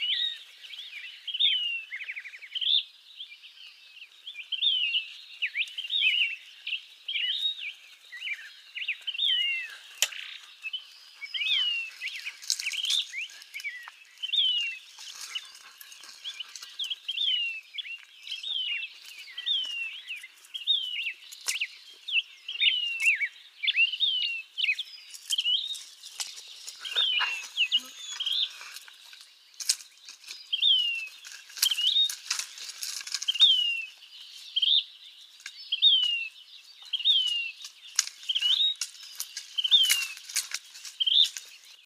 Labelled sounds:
Say's Phoebe (Sayornis saya)
- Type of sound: dawn song